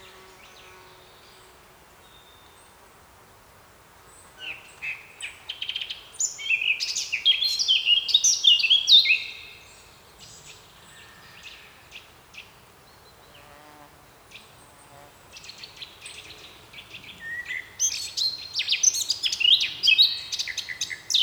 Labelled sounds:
Eurasian Blackcap (Sylvia atricapilla)
- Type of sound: song